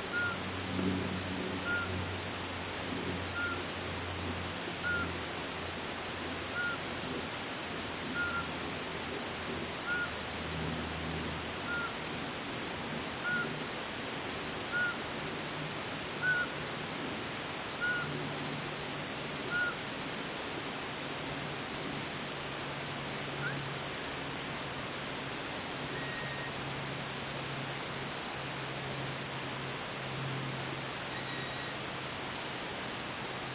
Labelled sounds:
Eurasian Pygmy Owl (Glaucidium passerinum)